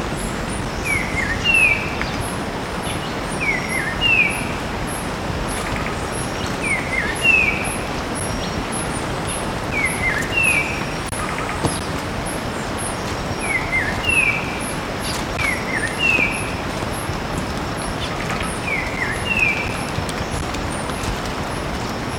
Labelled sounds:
Slate-colored Grosbeak (Saltator grossus)
- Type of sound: song